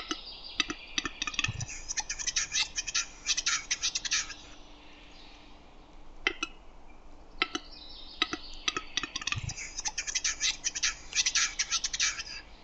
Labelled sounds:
Western Capercaillie (Tetrao urogallus)